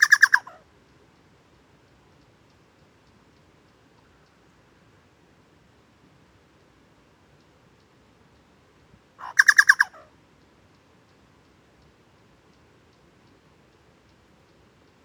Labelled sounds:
Chucao Tapaculo (Scelorchilus rubecula)
- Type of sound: song